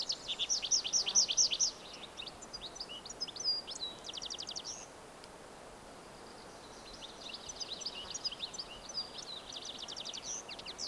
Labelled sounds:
Tree Pipit (Anthus trivialis)
- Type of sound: song